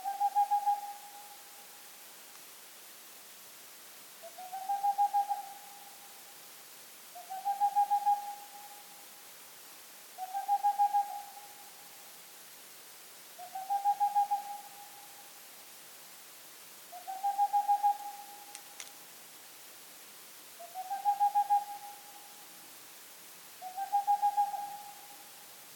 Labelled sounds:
Boreal Owl (Aegolius funereus)
- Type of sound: song